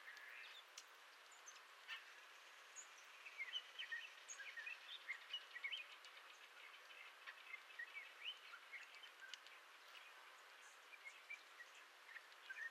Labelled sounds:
Scott's Oriole (Icterus parisorum)
- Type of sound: subsong